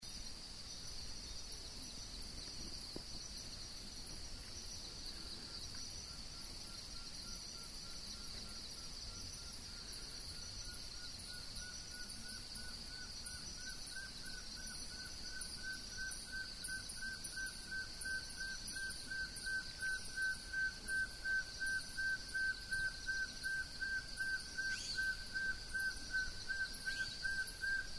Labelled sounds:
Pearl-spotted Owlet (Glaucidium perlatum)
- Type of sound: call
- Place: Sof Omar, Ethiopia
- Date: 2009-10-18 22:00